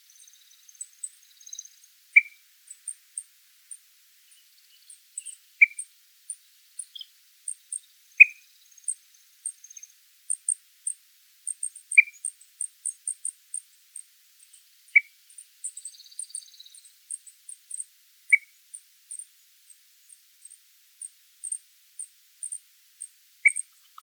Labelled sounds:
Ash-throated Flycatcher (Myiarchus cinerascens)
- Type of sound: call